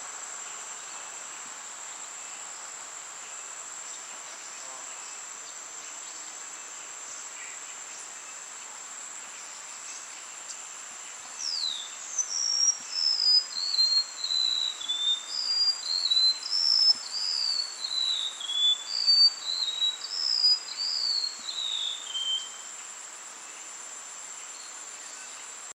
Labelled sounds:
Golden-bellied Gerygone (Gerygone sulphurea)
- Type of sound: song